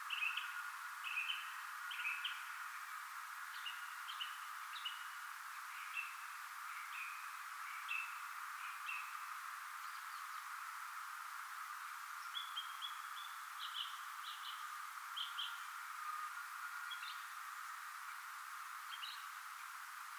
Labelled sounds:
Song Thrush (Turdus philomelos)
- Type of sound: song